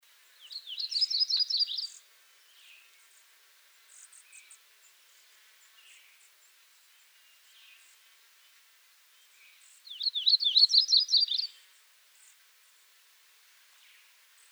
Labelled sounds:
Audubon's Warbler (Setophaga auduboni)
- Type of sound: song
- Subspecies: auduboni
- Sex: male
- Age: adult
- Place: Heliograph Peak, Pinaleno Mtns, Graham County, Arizona, United States
- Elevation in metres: 2600
- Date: 2013-06-28 08:09
- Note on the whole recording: subspecies would be memorabilis in some sources